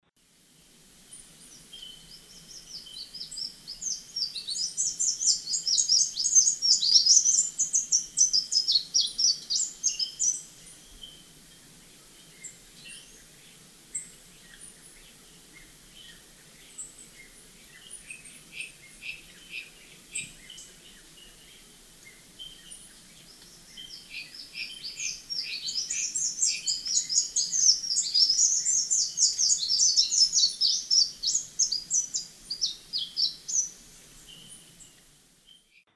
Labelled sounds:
Spectacled Whitestart (Myioborus melanocephalus)
- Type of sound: song
- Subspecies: ruficoronatus
- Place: Esmeraldas: Cayapachupa, Cordillera de Toisán, Cotacachi-Cayapas Ecological Reserve, Ecuador
- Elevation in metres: 2900